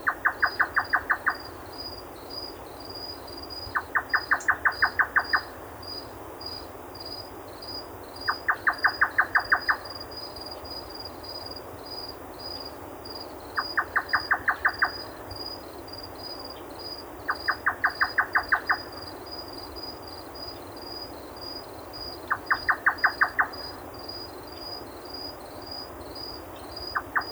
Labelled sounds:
Grey Nightjar (Caprimulgus jotaka)
- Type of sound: song